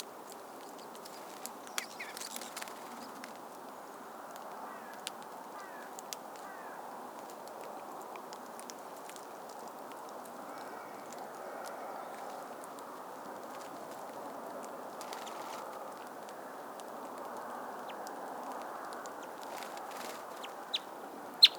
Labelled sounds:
Red Crossbill (Loxia curvirostra)
- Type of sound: call